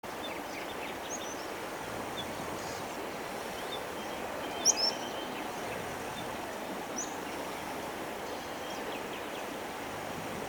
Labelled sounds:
Common Sandpiper (Actitis hypoleucos)
- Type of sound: call
- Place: Temirlan, Ordabasy District, South Kazakhstan, Kazakhstan
- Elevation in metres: 280
- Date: 2014-05-15 04:30